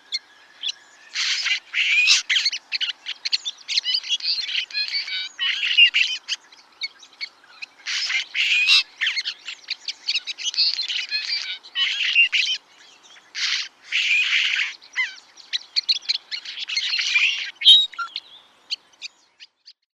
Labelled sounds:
Cape Sugarbird (Promerops cafer)
- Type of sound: song